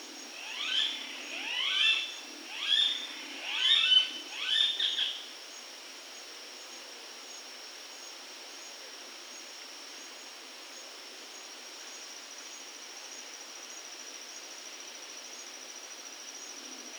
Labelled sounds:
Blackish Rail (Pardirallus nigricans)
- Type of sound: song